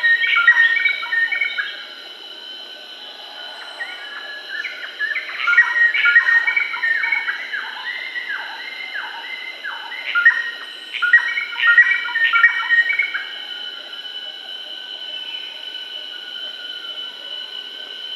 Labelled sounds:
Greater Racket-tailed Drongo (Dicrurus paradiseus)
- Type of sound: song